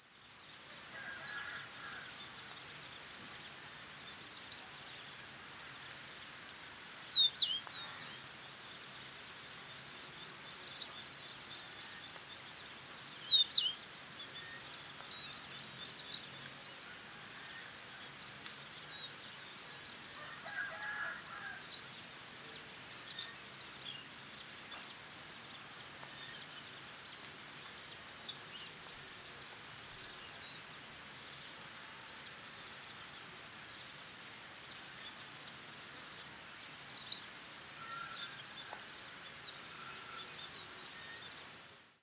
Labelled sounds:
Red Avadavat (Amandava amandava)
- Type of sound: call
- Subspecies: punicea
- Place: Nong Khamsen wetland, Vientiane Prefecture, Laos
- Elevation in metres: 170
- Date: 2024-04-08 07:30
- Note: 1 singing and 2-3 birds calling, in tall reeds on edge of wetland, flying past at 0:35